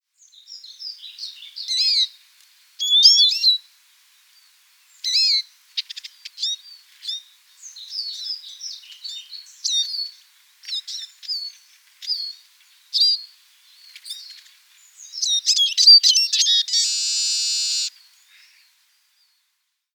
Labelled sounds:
Eurasian Siskin (Spinus spinus)
- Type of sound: song
- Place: Staupshaugen, Levanger, Nord-Trøndelag, Norway
- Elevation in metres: 20
- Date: 2015-05-30 06:00